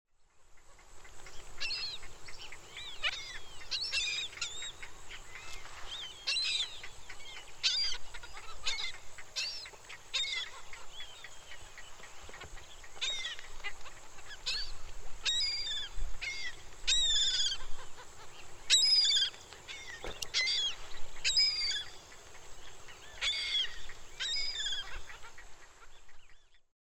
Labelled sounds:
Laughing Gull (Leucophaeus atricilla)
- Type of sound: call
- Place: La Paz, El Salvador
- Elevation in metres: 10
- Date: 2017-01-07 16:00